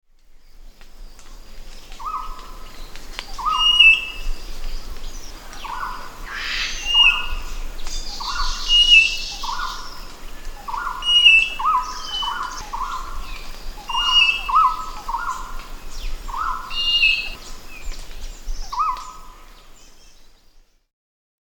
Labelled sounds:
Silver-breasted Broadbill (Serilophus lunatus)
- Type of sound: song
- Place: Mang Den, Vietnam
- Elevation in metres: 1250